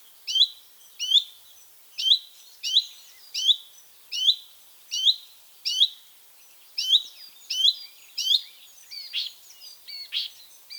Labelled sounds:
Marsh Warbler (Acrocephalus palustris)